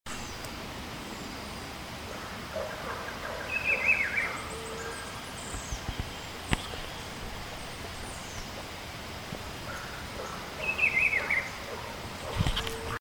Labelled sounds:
Rufous-browed Peppershrike (Cyclarhis gujanensis)
- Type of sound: song
- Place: San Francisco, Vereda El Peñon (Cundinarma), Colombia
- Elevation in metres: 1500
- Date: 2012-01-15 08:00